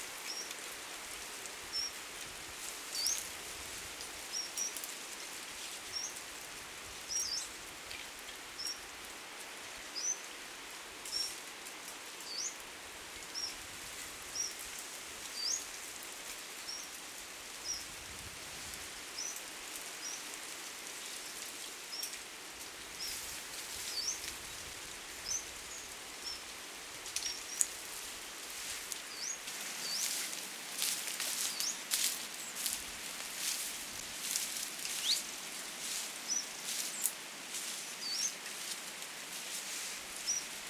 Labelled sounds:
Yellow-browed Warbler (Phylloscopus inornatus)
- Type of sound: aberrant, call, short call
- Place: Ouessant, Finistère, Bretagne, France
- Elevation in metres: 30
- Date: 2021-11-12 09:30